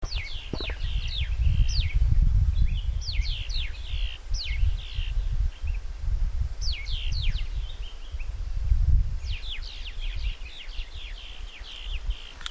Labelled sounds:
White-browed Laughingthrush (Pterorhinus sannio)
- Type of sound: call
- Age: adult
- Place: Namhsan, Kyaukme, Shan, Myanmar
- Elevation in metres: 1700
- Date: 2023-05-28 15:30